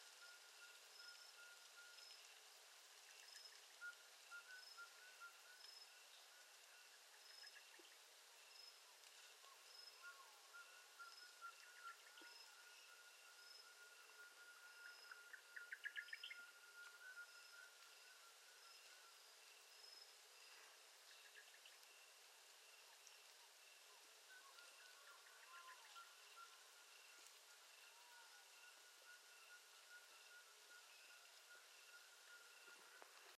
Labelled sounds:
Colima Pygmy Owl (Glaucidium palmarum)
- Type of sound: song